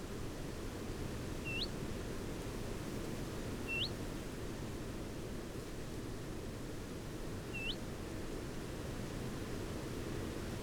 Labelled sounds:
Willow Warbler (Phylloscopus trochilus)
- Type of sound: call